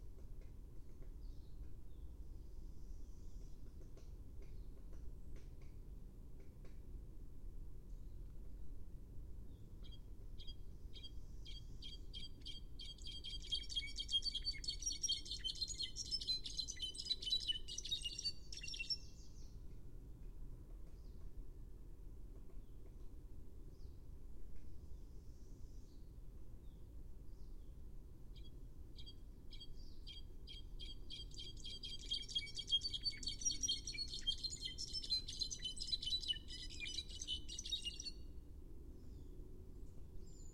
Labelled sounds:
Brown-backed Solitaire (Myadestes occidentalis)
- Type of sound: song